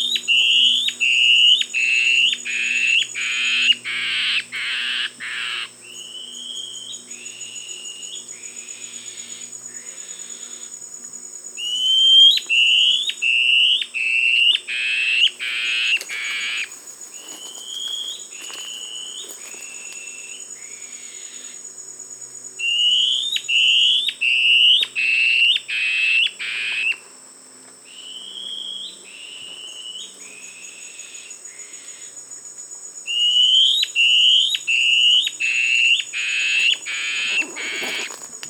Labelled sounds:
White-throated Antbird (Oneillornis salvini)
- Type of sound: song